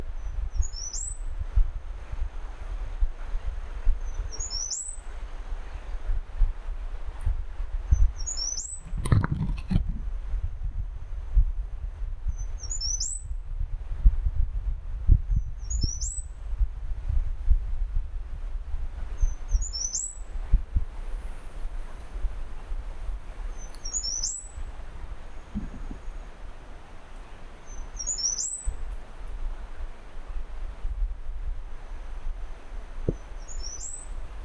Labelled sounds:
Canebrake Wren (Cantorchilus zeledoni)
- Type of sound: song
- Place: Rincon De La Vieja NP, Costa Rica
- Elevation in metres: 700
- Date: 2022-04-19 10:00